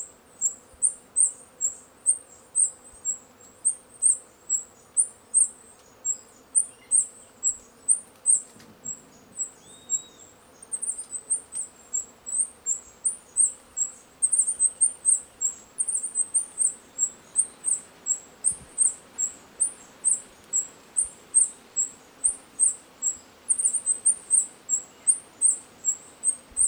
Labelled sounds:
Grey-chinned Hermit (Phaethornis griseogularis)
- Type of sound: song